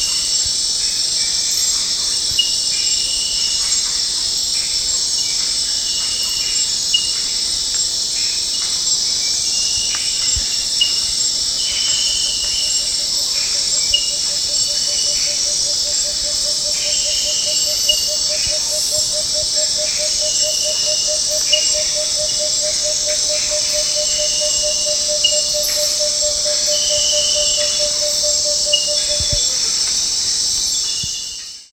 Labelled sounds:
Tawny-bellied Screech Owl (Megascops watsonii)
- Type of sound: song